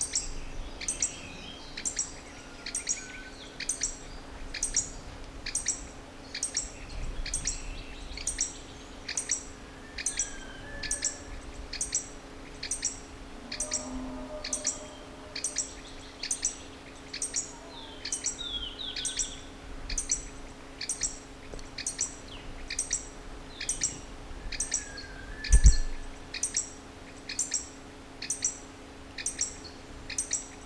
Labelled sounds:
Lesser Violetear (Colibri cyanotus)
- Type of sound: song